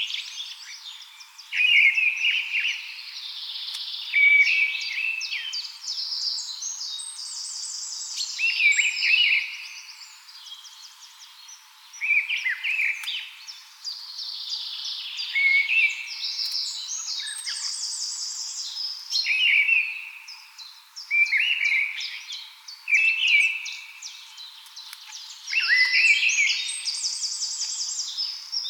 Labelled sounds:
Mistle Thrush (Turdus viscivorus)
- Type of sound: song